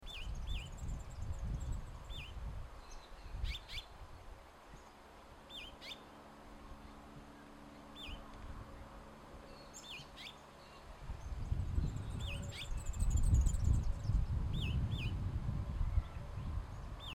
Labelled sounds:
Dusky Woodswallow (Artamus cyanopterus)
- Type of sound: call
- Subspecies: cyanopterus
- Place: Aldinga Beach, South Australia, Australia
- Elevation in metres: 20
- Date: 2014-01-25 10:00
- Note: A juvenile bird perching in a tree and calling to its parents